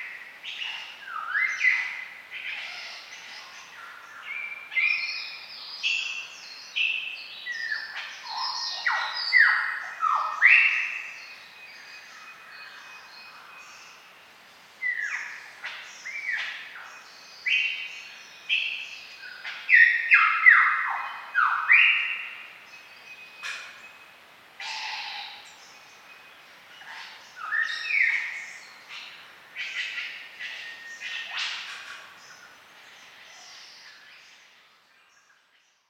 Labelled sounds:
Albert's Lyrebird (Menura alberti)
- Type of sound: song